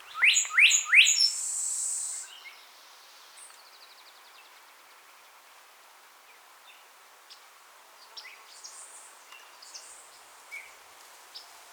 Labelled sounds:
Puerto Rican Bullfinch (Melopyrrha portoricensis)
- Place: Bosque Estatal De Guánica, Puerto Rico
- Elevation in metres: 170
- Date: 2016-11-09 08:30